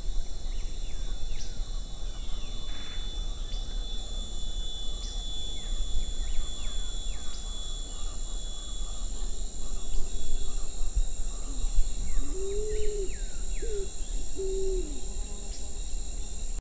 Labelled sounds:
Scaled Pigeon (Patagioenas speciosa)
- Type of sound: song